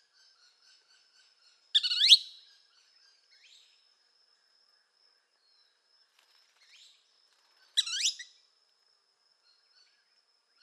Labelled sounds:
Thick-billed Kingbird (Tyrannus crassirostris)
- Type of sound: call